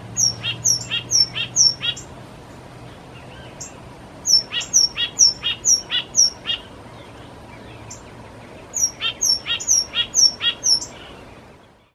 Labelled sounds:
Black-crested Titmouse (Baeolophus atricristatus)
- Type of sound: call